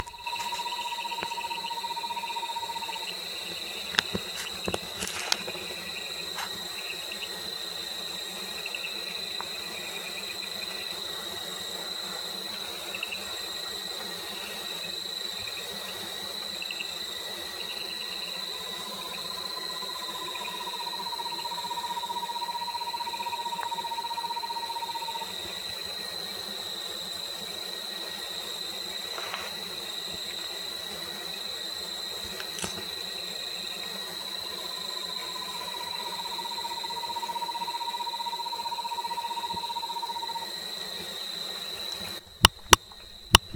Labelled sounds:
Buff-fronted Owl (Aegolius harrisii)
- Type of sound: song
- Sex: male
- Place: San Luís de Cubarral, Meta, Colombia
- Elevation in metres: 1500
- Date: 2017-06-30 20:30
- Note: observado en arbusto a aproximadamente 3 metros del suelo en bosque bajo